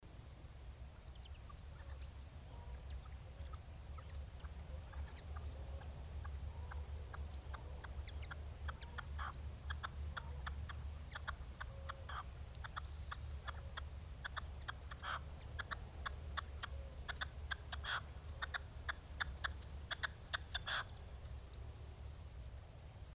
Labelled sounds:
Red-legged Partridge (Alectoris rufa)
- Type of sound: song
- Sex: male
- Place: La Janda (near Medina-Sidonia), Cádiz, Andalucía, Spain
- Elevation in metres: 260
- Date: 2017-12-18
- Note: grabado en una zona escarpada con manchas de bosque y matorral mediterráneo